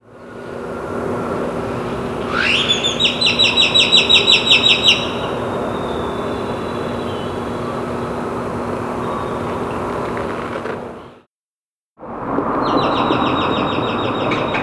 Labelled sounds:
Great-tailed Grackle (Quiscalus mexicanus)
- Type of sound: dawn song, song
- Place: Xalapa Enríquez, Xalapa, Veracruz, Mexico
- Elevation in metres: 1400
- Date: 2016-04-11 07:00